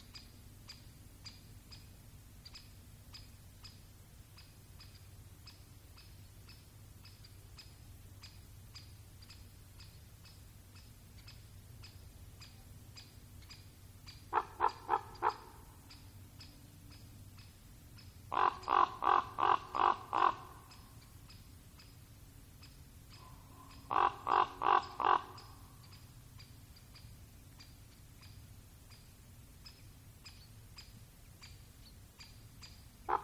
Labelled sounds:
Northern Raven (Corvus corax)
- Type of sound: call